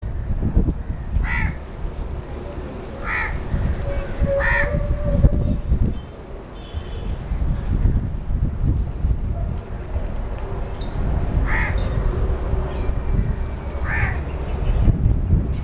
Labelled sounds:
House Crow (Corvus splendens)
- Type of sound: call
- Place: Bardez (near Calangute), North Goa, Goa, India
- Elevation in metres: 10
- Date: 2014-11-10 16:00